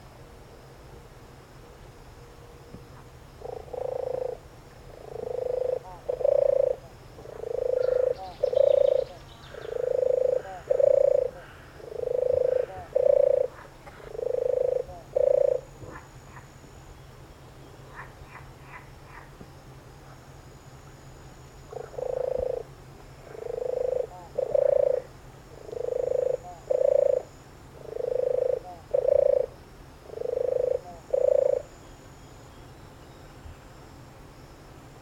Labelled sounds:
European Turtle Dove (Streptopelia turtur)
- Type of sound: song
- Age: adult
- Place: Arrondissement de Calvi (near Palasca), Haute-Corse, Corsica, France
- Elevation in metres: 0
- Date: 2023-07-12 06:20